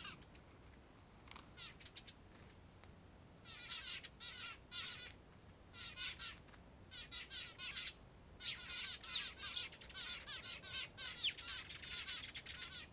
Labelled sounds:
Eurasian Tree Sparrow (Passer montanus)